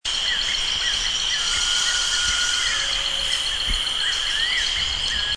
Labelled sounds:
Yellow-throated Woodpecker (Piculus flavigula)
- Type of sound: call
- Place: Portel, state of Pará, Brazil
- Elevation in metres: 70
- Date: 2007-02-11 08:30